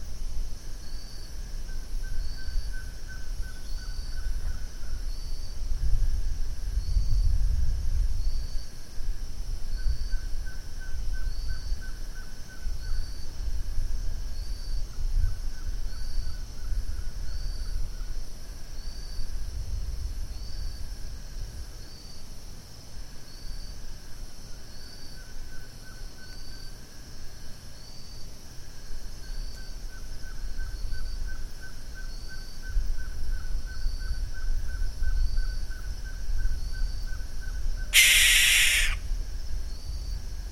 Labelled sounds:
American Barn Owl (Tyto furcata)
- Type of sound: call